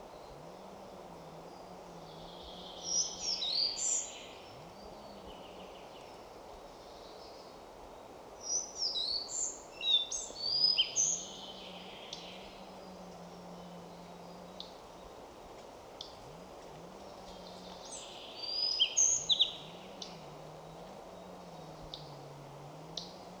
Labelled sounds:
Collared Flycatcher (Ficedula albicollis)
- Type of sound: song